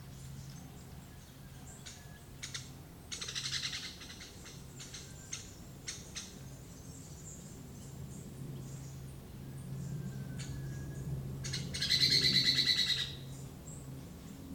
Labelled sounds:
Smoky-brown Woodpecker (Leuconotopicus fumigatus)
- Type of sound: call, song
- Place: San Antonio Del Tequendama, Cundinamarca, Colombia
- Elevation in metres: 2500
- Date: 2019-08-28 07:25